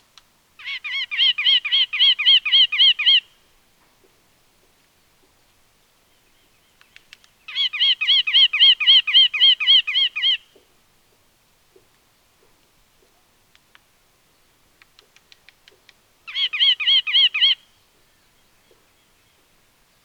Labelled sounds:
Algerian Nuthatch (Sitta ledanti)
- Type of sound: song